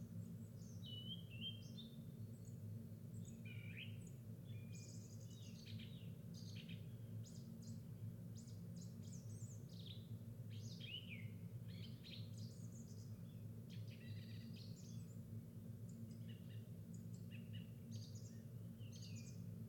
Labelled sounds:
Song Thrush (Turdus philomelos)